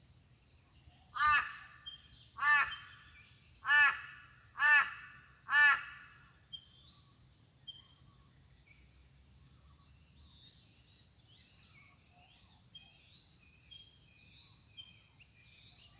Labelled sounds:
Torresian Crow (Corvus orru)
- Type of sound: song
- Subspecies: cecilae
- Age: adult
- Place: Muirhead, City of Darwin, Northern Territory, Australia
- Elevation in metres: 20
- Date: 2021-12-04 07:38